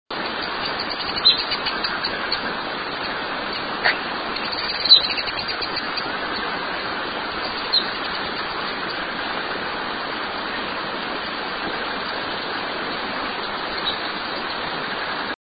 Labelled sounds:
Sooty Swift (Cypseloides fumigatus)
- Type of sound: flight call
- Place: Cânion da Suçuapara, Brazil
- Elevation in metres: 294
- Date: 2010-11-14 09:00